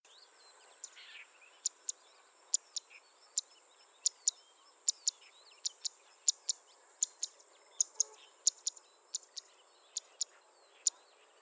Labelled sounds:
Zitting Cisticola (Cisticola juncidis)
- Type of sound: song
- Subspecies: tinnabulans
- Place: Shandao Village, near Jianfeng Zhen, Hainan, China
- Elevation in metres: 30
- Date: 2018-03-23 08:30
- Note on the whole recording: In area of vegetable fields